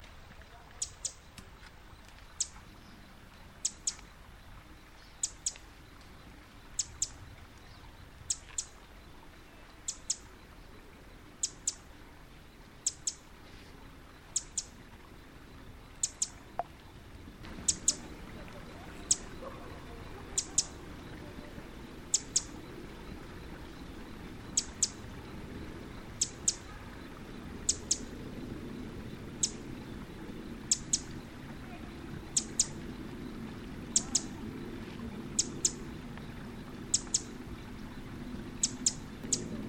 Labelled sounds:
Pacific Wren (Troglodytes pacificus)
- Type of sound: call
- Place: Big Santa Anita Canyon, San Gabriel Mountains, Los Angeles County, California, United States
- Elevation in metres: 600
- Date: 2015-11-21 07:27
- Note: Originally identified by natural vocalizations. We used playback to bring the bird in closer. Seen and heard at a distance of only a few meters. Habitat: low brush along a mountain creek. The bird was perched in poison oak when I obtained the recording. Equipment: Olympus LS-10S equipped with a Sennheiser MKE-400 microphone. Modifications to the file: cropped. The volume increases roughly 1/2 way through the recording because I increased the gain